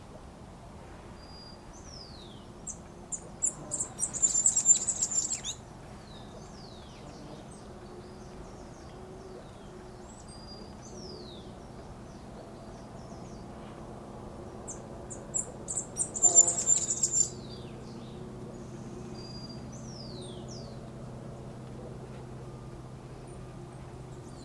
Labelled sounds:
Masked Flowerpiercer (Diglossa cyanea)
- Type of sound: song
- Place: San Pedro de los Milagros, Antioquia, Colombia
- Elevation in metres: 2500
- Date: 2018-02-24 07:30
- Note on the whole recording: Con mucho ruido por la cercanía al pueblo